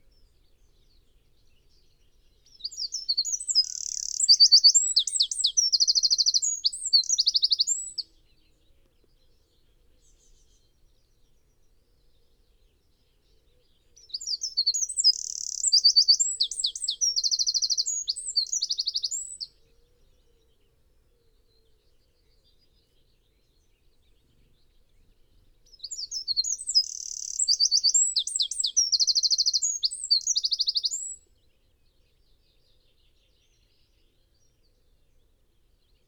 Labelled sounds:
Eurasian Wren (Troglodytes troglodytes)
- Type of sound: song